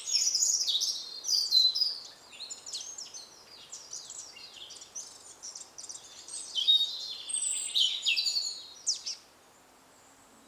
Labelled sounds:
European Robin (Erithacus rubecula)
- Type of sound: song